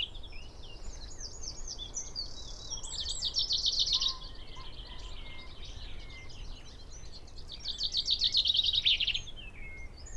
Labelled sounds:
Common Chaffinch (Fringilla coelebs)
- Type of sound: song